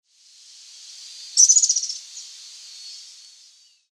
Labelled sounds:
White-throated Hummingbird (Leucochloris albicollis)
- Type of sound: song
- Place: Punta del Este, Maldonado, Uruguay
- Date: 2005-02-15